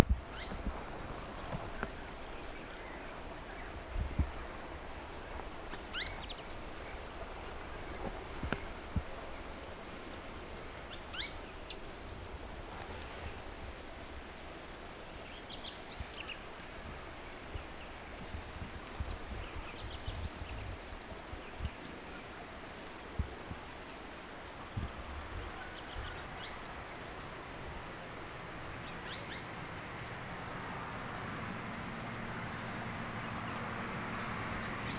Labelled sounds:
Three-striped Warbler (Basileuterus tristriatus)
- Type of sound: call, song
- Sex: female, male
- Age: adult
- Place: San Martín: Afluente ca. 30 km NE of Florida, Peru
- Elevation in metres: 1400
- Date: 2022-11-13 15:30